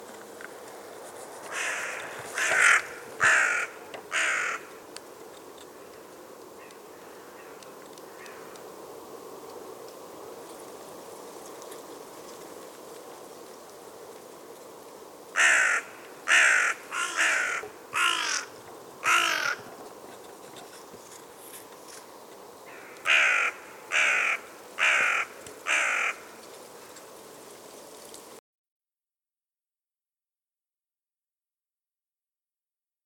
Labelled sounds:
Carrion Crow (Corvus corone)
- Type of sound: call, flight call
- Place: Raizeux, Yvelines, Île-de-France, France
- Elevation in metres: 130
- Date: 2020-01-15 19:00